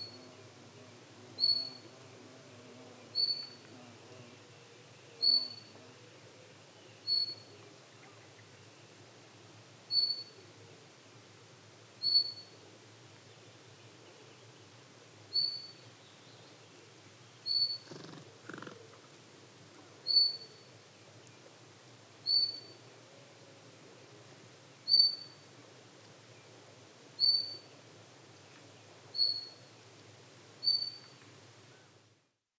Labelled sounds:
Thrush Nightingale (Luscinia luscinia)
- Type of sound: call